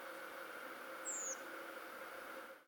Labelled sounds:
Redwing (Turdus iliacus)
- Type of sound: call, flight call, nocturnal flight call
- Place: El Prat de Llobregat, Spain
- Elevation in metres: -1840
- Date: 2019-11-19 23:00